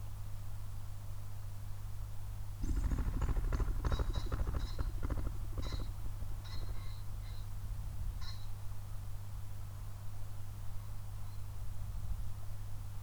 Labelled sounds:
Common Pheasant (Phasianus colchicus)
- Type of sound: call
- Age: adult
- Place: Great Britain, Dorset, England, United Kingdom
- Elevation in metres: 60
- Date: 2022-04-18 05:03